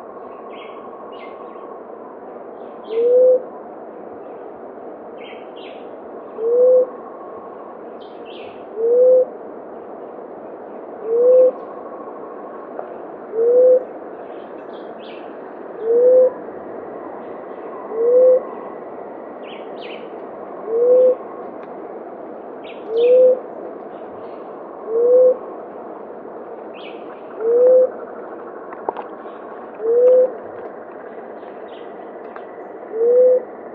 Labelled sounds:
Blue-headed Quail-Dove (Starnoenas cyanocephala)
- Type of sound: song